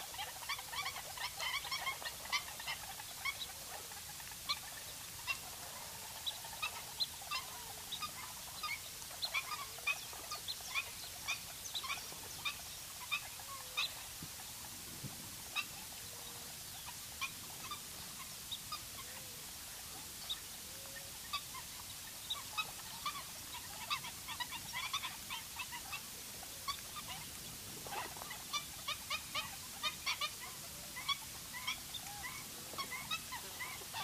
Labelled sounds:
Black-winged Stilt (Himantopus himantopus)
- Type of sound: call